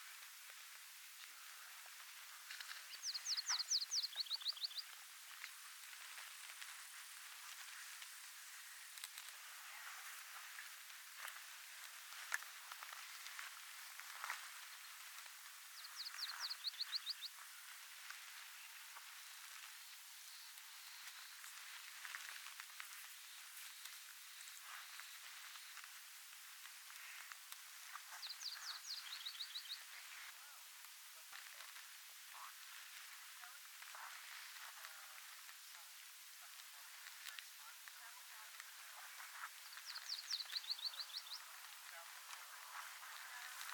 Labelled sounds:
Virginia's Warbler (Leiothlypis virginiae)
- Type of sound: song
- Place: Cedar Mountain, Moffat County, Colorado, United States
- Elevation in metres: 2200
- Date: 2017-06-04 15:00
- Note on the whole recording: Small canyon through arid hills with scattered junipers. Recording high-pass filtered and spliced